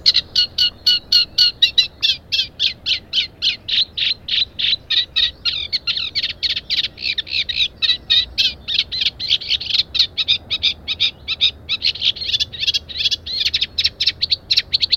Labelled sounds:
Eurasian Reed Warbler (Acrocephalus scirpaceus)
- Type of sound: song